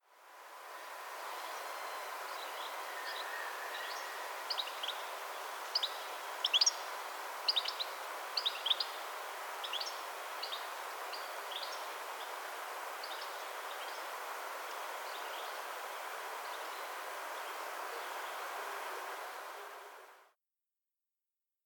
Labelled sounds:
European Goldfinch (Carduelis carduelis)
- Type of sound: flight call
- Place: Stockholm, Stockholm Municipality, Stockholms län, Sweden
- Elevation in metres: 40
- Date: 2020-05-22 04:30
- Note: Flyover